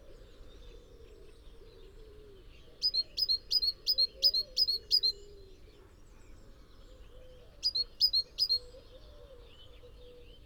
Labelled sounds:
Great Tit (Parus major)
- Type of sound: call